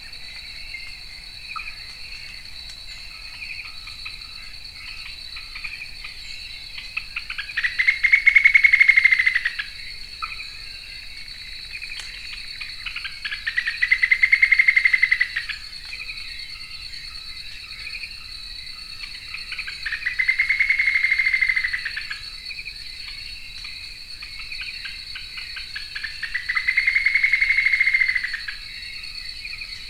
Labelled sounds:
Great Xenops (Megaxenops parnaguae)